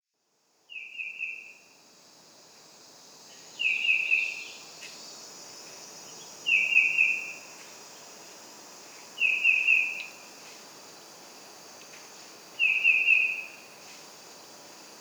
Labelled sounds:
Green Shrike-Vireo (Vireolanius pulchellus)
- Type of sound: song
- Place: Parque Natural Metropolitano, Panama-city, Panama
- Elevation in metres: 90
- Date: 2023-12-02 10:34